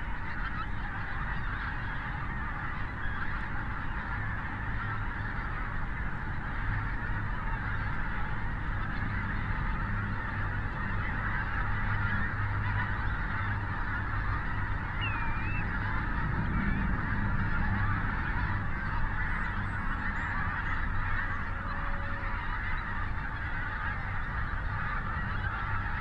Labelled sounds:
Pink-footed Goose (Anser brachyrhynchus)